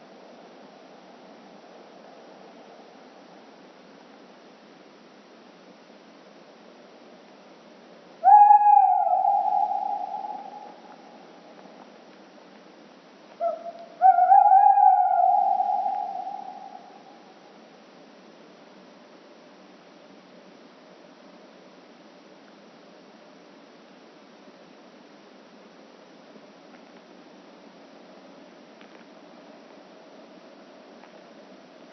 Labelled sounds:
Tawny Owl (Strix aluco)
- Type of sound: song